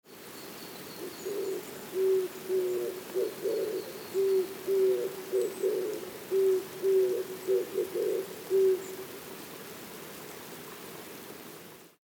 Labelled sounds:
Oriental Turtle Dove (Streptopelia orientalis)
- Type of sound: song
- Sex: male
- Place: 창원마을 (경상남도 함양군 마천면), South Korea
- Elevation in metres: 600
- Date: 2016-03-13 17:00
- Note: Raw recording. The bird has not been seen. It was up the trees (mostly oaks and pines). The snow can be heard falling in the background